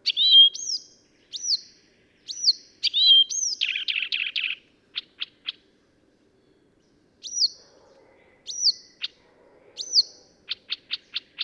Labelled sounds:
Blyth's Reed Warbler (Acrocephalus dumetorum)
- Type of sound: song